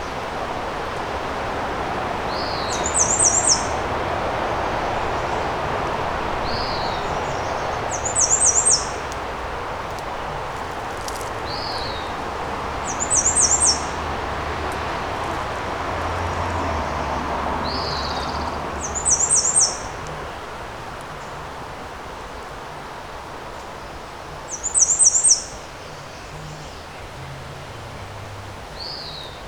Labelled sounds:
American Redstart (Setophaga ruticilla)
- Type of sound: song
- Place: Washington (near Cle Elum), Kittitas County, Washington, United States
- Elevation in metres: 600
- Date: 2014-06-07 09:30
- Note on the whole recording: Immature male American Redstart singing abbreviated song. No playback used